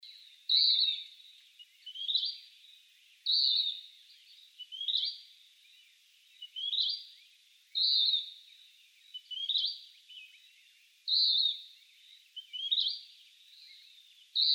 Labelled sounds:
Western Wood Pewee (Contopus sordidulus)
- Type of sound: dawn song
- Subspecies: veliei
- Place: Cave Creek Canyon, Main Fork, Chiricahua Mountains, Cochise County, Arizona, United States
- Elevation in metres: 1500
- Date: 2015-06-18 04:55
- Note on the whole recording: from medium height in cottonwood along creek; little piping series after 4:12 and 5:05